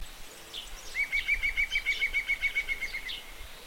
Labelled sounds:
Iberian Green Woodpecker (Picus sharpei)
- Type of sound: Song (flying)
- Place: Fontenebro, Collado Villalba, Madrid, Spain
- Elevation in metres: 980
- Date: 2009-03-31 10:00